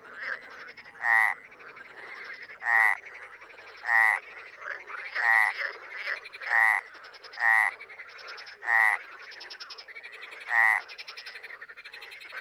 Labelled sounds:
Mediterranean Tree Frog (Hyla meridionalis)
- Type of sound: advertisement call